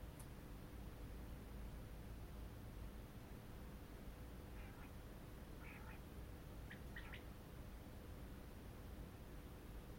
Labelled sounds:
Common Quail (Coturnix coturnix)
- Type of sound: flight call
- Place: Kleve (near Weeze), Düsseldorf, Nordrhein-Westfalen, Germany
- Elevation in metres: 30
- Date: 2019-07-15 03:12